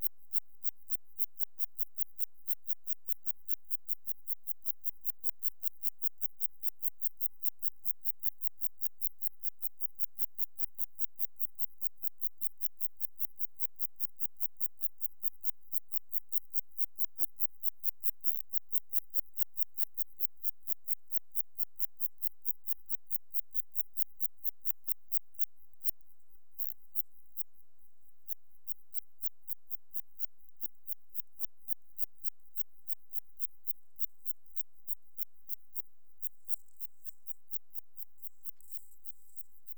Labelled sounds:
Basque Bush-cricket (Zeuneriana abbreviata)
- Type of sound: calling song